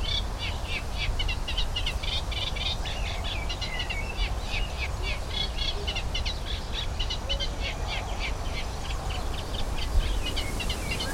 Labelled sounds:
Eurasian Reed Warbler (Acrocephalus scirpaceus)
- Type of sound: song